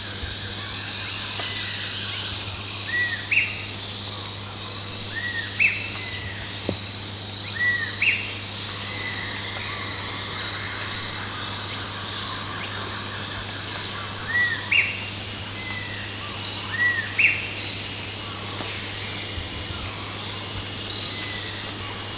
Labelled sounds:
White-rumped Sirystes (Sirystes albocinereus)
- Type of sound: call
- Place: Cocha Cashu Biological Station, Manu National Park, Peru
- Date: 2001-10-02